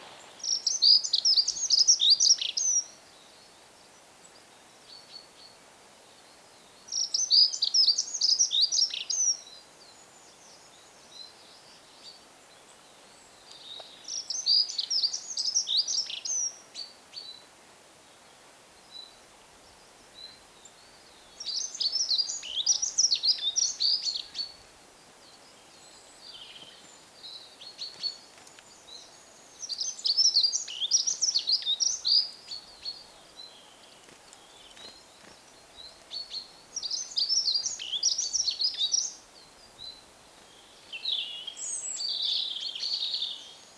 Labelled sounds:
Dunnock (Prunella modularis)
- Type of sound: song
- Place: Gemeinde Brand bei Bludenz (near Brand bei Bludenz), Bludenz, Vorarlberg, Austria
- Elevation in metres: 1600
- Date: 2021-04-23 09:25